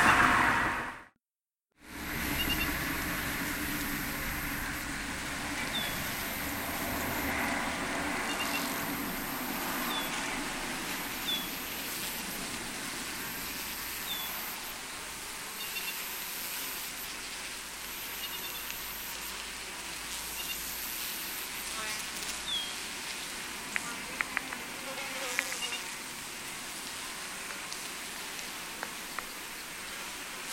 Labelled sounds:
Corsican Finch (Carduelis corsicana)
- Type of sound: call